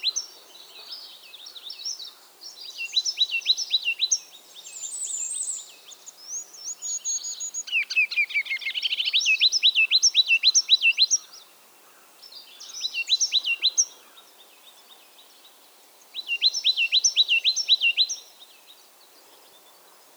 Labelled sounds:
Ruby-crowned Kinglet (Corthylio calendula)